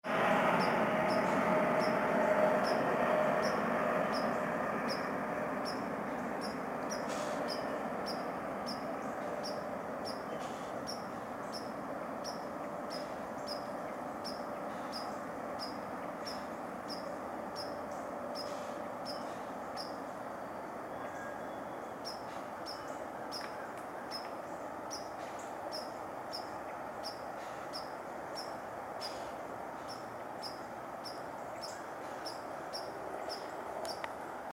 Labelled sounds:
White-throated Sparrow (Zonotrichia albicollis)
- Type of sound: call
- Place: Coppell, Dallas County, Texas, United States
- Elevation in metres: 160
- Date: 2015-10-27 07:30
- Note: • foreground has a bird calling constantly -- white throated sparrow • background has some other sounds -- brown thrasher